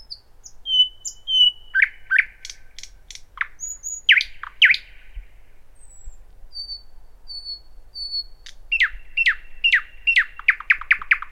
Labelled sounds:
Thrush Nightingale (Luscinia luscinia)
- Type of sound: song